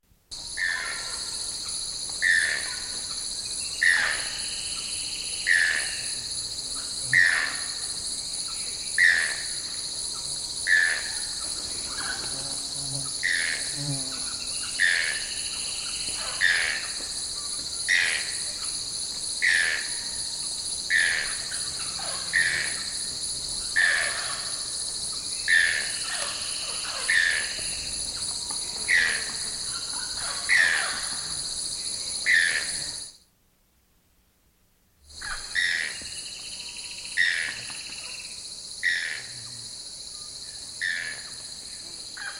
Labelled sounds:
Channel-billed Toucan (Ramphastos vitellinus)
- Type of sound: song
- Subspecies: culminatus
- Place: PNN Chiribiquete, Solano, Caquetá, Colombia
- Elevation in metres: 350
- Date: 2001-02-01